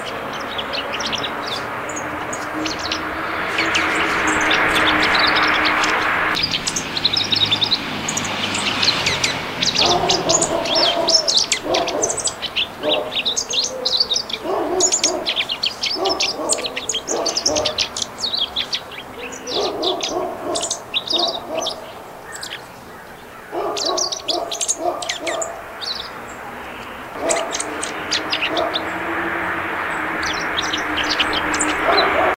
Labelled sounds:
Dark-eyed Junco (Junco hyemalis)